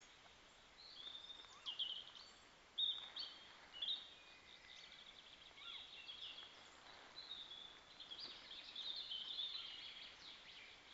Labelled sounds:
Western Marsh Harrier (Circus aeruginosus)
- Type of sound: flight call, song
- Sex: male
- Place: Gornomariyskiy rayon, Mari El Republic, Russian Federation
- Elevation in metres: 80
- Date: 2013-04-27 10:00